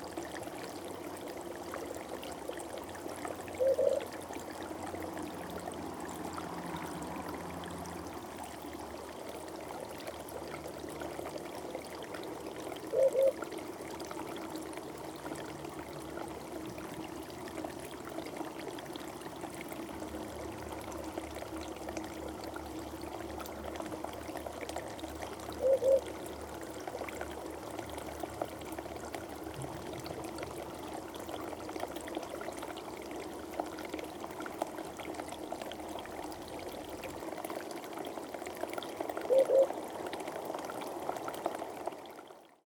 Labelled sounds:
Himalayan Owl (Strix nivicolum)
- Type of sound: song